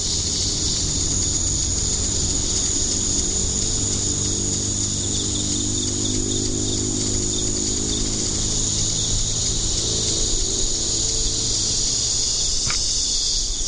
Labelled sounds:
Long-tailed Woodnymph (Thalurania watertonii)
- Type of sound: call
- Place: Pernambuco, Brazil
- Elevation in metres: 420
- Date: 2012-04-19 17:11
- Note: Patch of secondary forest with some old timber trees in Serra do Mascarenhas (Birdlife IBA BR-064)